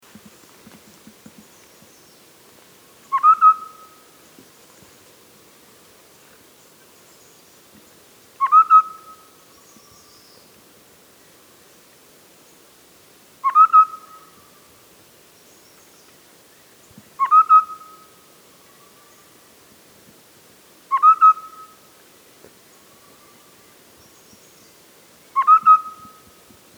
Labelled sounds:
Streak-breasted Scimitar Babbler (Pomatorhinus ruficollis)
- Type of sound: song
- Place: Sunderview, Eaglenest, Arunachal Pradesh, India
- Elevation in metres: 2400
- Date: 2019-04-23 09:00